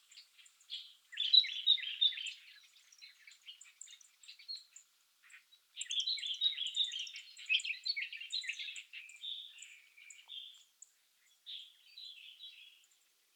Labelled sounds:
Yellow-throated Bunting (Emberiza elegans)
- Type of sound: call
- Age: adult
- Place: Haiwan Forest Park, Fengxian, Shanghai, China
- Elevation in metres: 0
- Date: 2023-11-18 12:48
- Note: 小群地面觅食后惊飞至树上